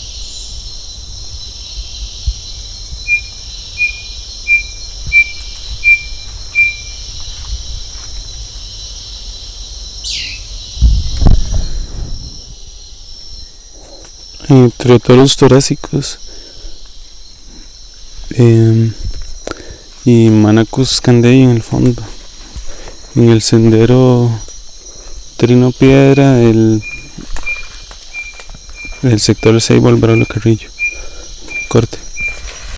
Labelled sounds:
Stripe-breasted Wren (Cantorchilus thoracicus)
- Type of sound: song